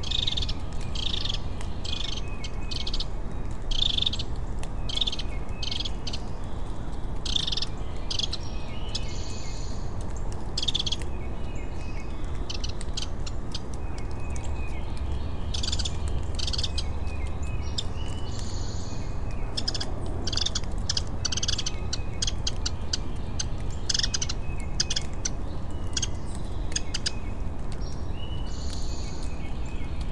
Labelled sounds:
Winter Wren (Troglodytes hiemalis)